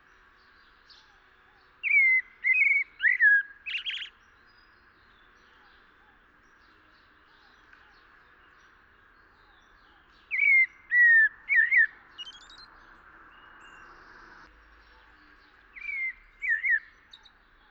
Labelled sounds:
Rufous-backed Thrush (Turdus rufopalliatus)
- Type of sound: song